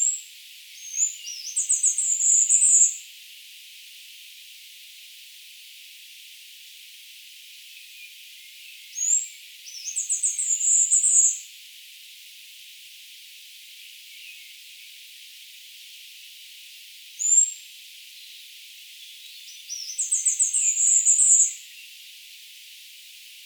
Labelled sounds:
Madeira Firecrest (Regulus madeirensis)